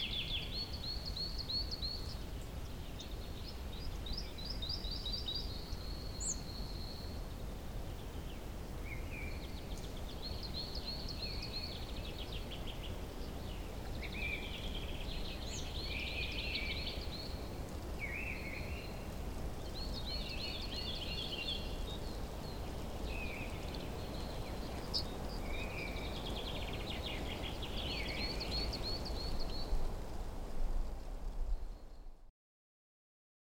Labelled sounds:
Woodlark (Lullula arborea)
- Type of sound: song